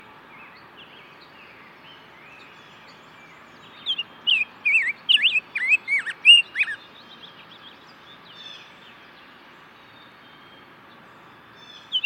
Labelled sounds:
Rose-breasted Grosbeak (Pheucticus ludovicianus)
- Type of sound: song
- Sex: male
- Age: adult
- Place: Mine Falls, Nashua, Hillsborough County, New Hampshire, United States
- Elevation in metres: 50
- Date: 2021-05-02 06:00